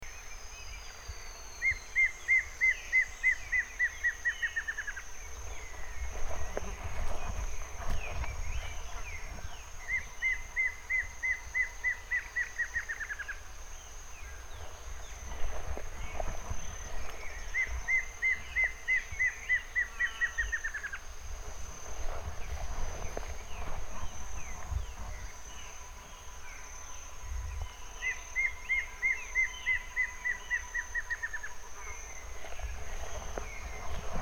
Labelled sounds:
Plain Antvireo (Dysithamnus mentalis)
- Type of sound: song
- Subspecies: mentalis
- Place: Forestal Belga (Cruce Caballero), San Pedro, Misiones, Argentina
- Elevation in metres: 420
- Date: 2019-10-12 10:00
- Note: BLL523-23 "AVES ARGENTINAS/AOP Inventario Fauna"